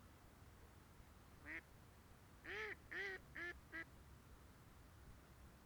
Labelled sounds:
Mallard (Anas platyrhynchos)
- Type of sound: call
- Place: Gmina Rydzyna (near Dąbcze), leszczyński, wielkopolskie, Poland
- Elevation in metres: 90
- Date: 2019-08-17 23:57